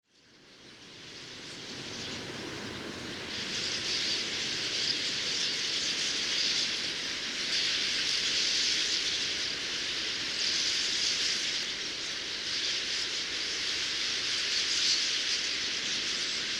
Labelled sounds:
Brambling (Fringilla montifringilla)
- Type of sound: call
- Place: Rössjön, Hallandsås Skåne, Sweden
- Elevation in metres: 70
- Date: 2020-01-19 16:16
- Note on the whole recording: The call and wingbeats of millions birds flying in to roost